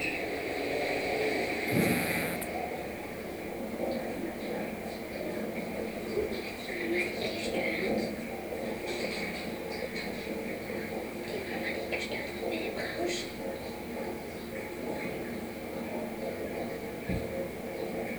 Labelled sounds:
Poecilimon pulcher
- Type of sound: calling song